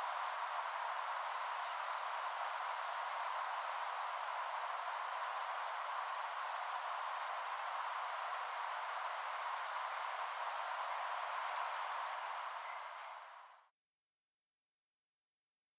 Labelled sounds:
Tree Pipit (Anthus trivialis)
- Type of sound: nocturnal flight call